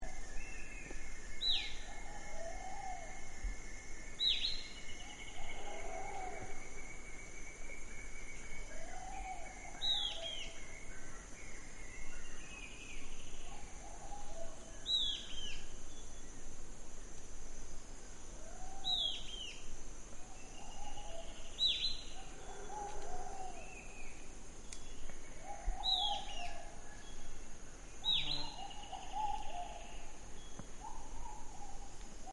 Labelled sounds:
Euler's Flycatcher (Lathrotriccus euleri)
- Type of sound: song
- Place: Cristalino Jungle Lodge, MT, Brazil
- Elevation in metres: 260
- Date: 2011-09-23 07:20